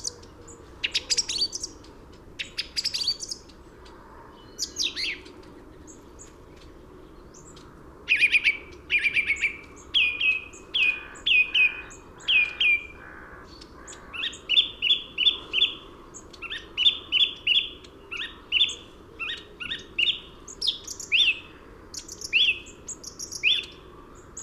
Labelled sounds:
Song Thrush (Turdus philomelos)
- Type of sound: song